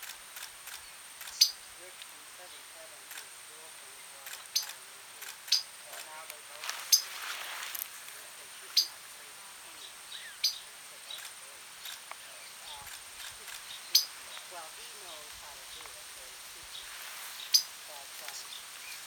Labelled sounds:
Blue Grosbeak (Passerina caerulea)
- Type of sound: alarm call
- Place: Rabbit Mountain Park, Longmont, Boulder County, Colorado, United States
- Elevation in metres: 1700
- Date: 2019-08-22 11:13